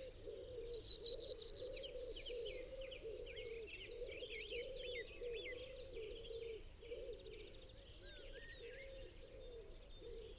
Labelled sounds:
Yellowhammer (Emberiza citrinella)
- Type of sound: song